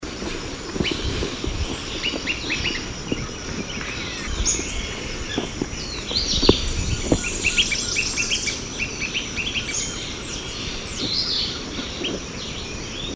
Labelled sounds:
Sooty-headed Tyrannulet (Phyllomyias griseiceps)
- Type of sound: call
- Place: Manabí: Río Ayampe, Ecuador
- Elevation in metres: 50
- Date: 1991-12-31 06:42